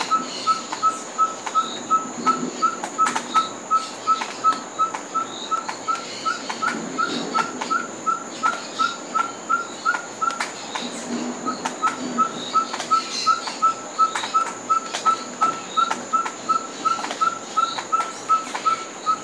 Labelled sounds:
Ferruginous Pygmy Owl (Glaucidium brasilianum)
- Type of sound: call